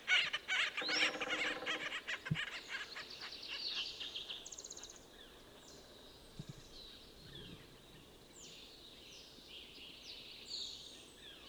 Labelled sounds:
Acorn Woodpecker (Melanerpes formicivorus)